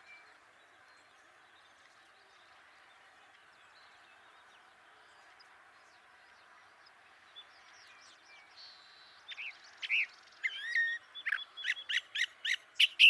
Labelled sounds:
California Thrasher (Toxostoma redivivum)
- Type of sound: song